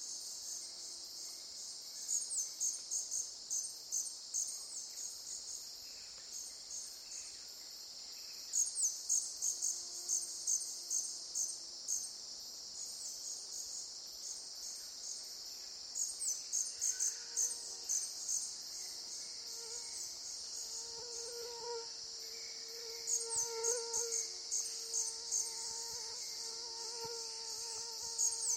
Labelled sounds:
Rufous-tailed Hummingbird (Amazilia tzacatl)
- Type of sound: song